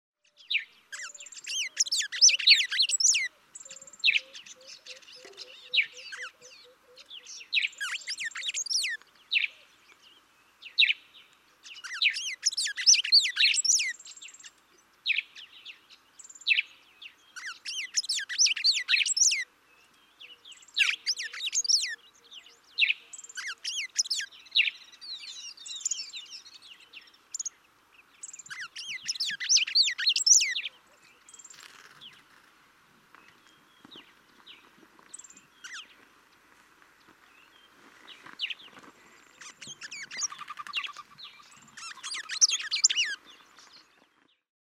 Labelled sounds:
Chestnut-crowned Sparrow-Weaver (Plocepasser superciliosus)
- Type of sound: song
- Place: Melka Ghebdu, Ethiopia
- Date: 2015-12-04 8:30